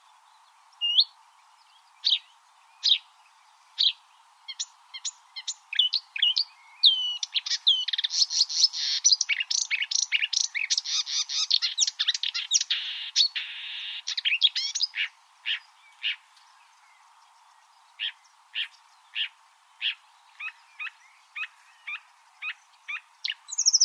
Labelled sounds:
Marsh Warbler (Acrocephalus palustris)
- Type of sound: song